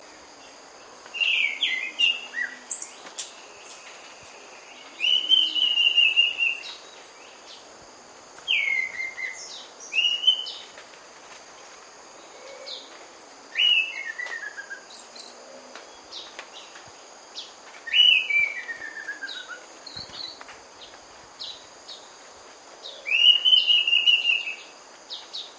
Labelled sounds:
Orange-sided Thrush (Geokichla peronii)
- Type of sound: call, song
- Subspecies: audacis
- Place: Mt Waiwuli near Letwurung, East Babar, Maluku Barat Daya, Maluku, Indonesia
- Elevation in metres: 300
- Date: 2011-08-11 09:00